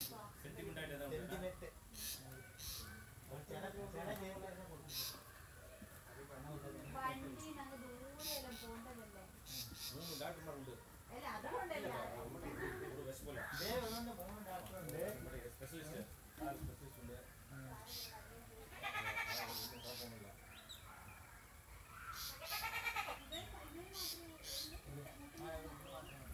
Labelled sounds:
Indian Paradise Flycatcher (Terpsiphone paradisi)
- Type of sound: alarm call
- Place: Kannur, Kerala, India
- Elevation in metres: 10
- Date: 2018-03-14 17:30
- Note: We were inspecting a goat flock, when the persistent sound was coming from a bush. On inspection, it was a female Asian Paradise Flycatcher, trying to mob a Red-whiskered Bulbul